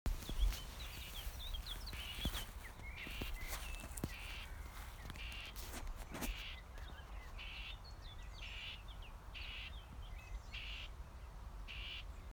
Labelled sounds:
Common Whitethroat (Curruca communis)
- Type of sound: alarm call
- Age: adult
- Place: Oud Gastel, Halderberge, Noord-Brabant, Netherlands
- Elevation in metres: 0
- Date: 2019-06-09 09:18